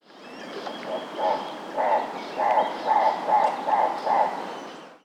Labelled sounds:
Hartlaub's Turaco (Tauraco hartlaubi)
- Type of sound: call
- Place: Korogwe, Tanga, Tanzania
- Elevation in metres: 1800
- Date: 2012-10-28 11:00